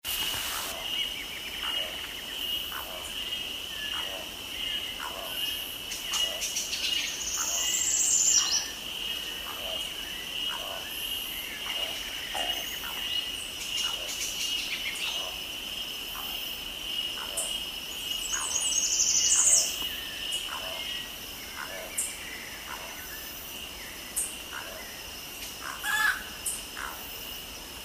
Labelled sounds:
Spot-billed Toucanet (Selenidera maculirostris)
- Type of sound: call
- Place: Sendero Macuco, Parque Nacional Iguazú, Misiones, Argentina
- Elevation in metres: 190
- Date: 2016-12-21 10:30
- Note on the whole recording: A nearby guide used playback to call this bird in and it called and displayed (sort of dropping its head down and doing a deep bow with each call, almost like an Oropendola) for quite some time after. Bird was about 50ft up in a tree in canopy near the trail. Amplified and 96hz high pass filter applied with Audacity